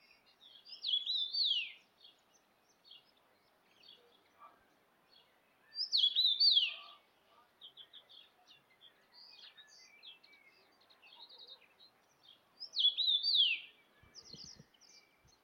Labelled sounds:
Common Rosefinch (Carpodacus erythrinus)
- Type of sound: song
- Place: Aurich (near Norderney), Niedersachsen, Germany
- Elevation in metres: 0
- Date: 2018-05-30 15:50